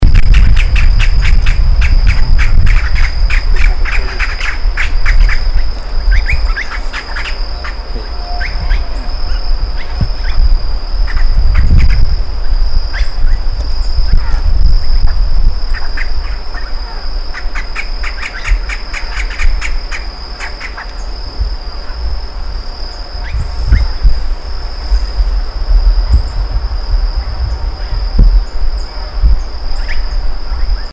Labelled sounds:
Russet-backed Oropendola (Psarocolius angustifrons)
- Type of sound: call
- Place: Municipio El Calvario (Meta), Colombia
- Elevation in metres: 2100
- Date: 2012-03-03 10:33